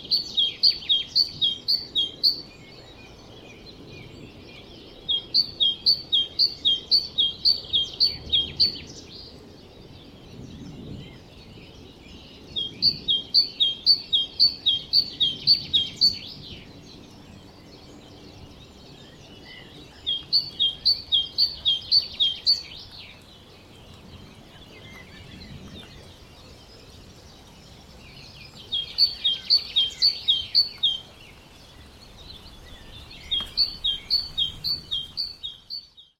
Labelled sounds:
Great Tit (Parus major)
- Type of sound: song